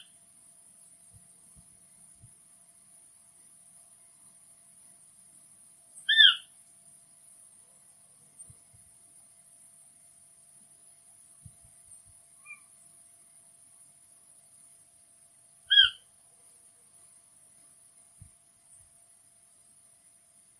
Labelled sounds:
Eurasian Scops Owl (Otus scops)